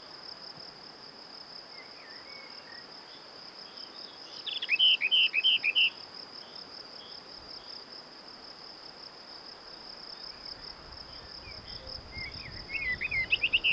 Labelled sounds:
Western Orphean Warbler (Curruca hortensis)
- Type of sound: song